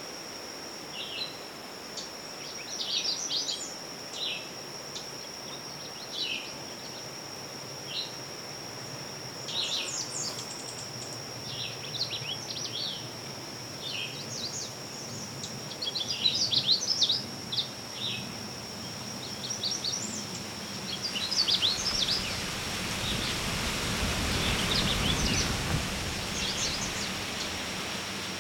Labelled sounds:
Canada Warbler (Cardellina canadensis)
- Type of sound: song